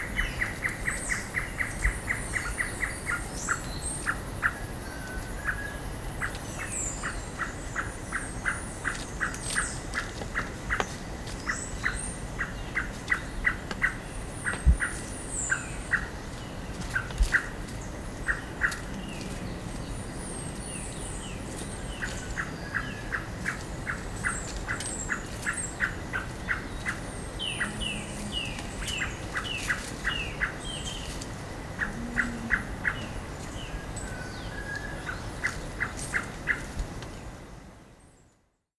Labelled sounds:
Blackish Tapaculo (Scytalopus latrans)
- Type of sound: song